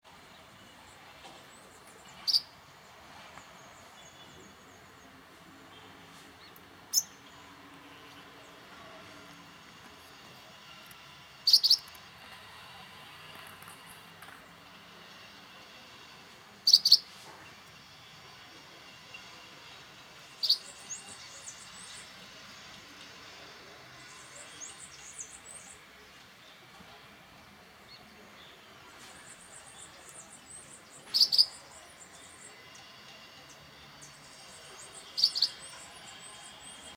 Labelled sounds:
Thick-billed Euphonia (Euphonia laniirostris)
- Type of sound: call
- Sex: male
- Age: adult
- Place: Fusagasugá, Cundinamarca, Barrio Manila, Colombia
- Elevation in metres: 1700
- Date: 2020-09-11 16:35